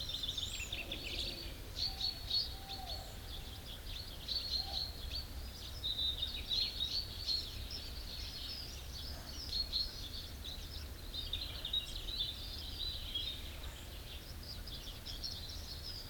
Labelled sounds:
Common Chaffinch (Fringilla coelebs)